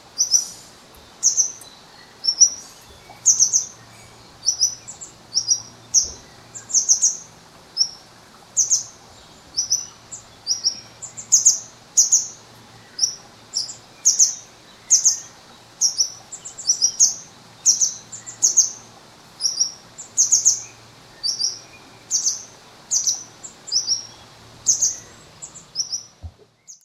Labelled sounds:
Grey Wagtail (Motacilla cinerea)